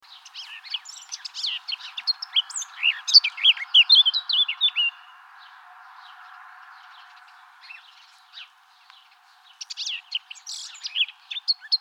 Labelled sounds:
Eurasian Blackcap (Sylvia atricapilla)
- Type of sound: song
- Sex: male
- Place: Til-Châtel, Côte-d'Or, Bourgogne Franche-Comté, France
- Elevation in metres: 260
- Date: 2017-04-21 13:30